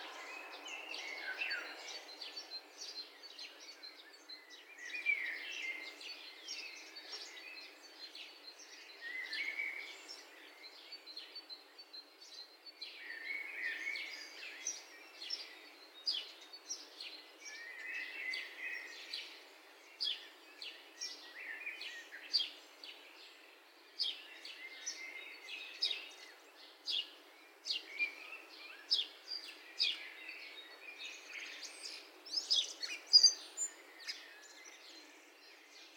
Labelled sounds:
House Sparrow (Passer domesticus)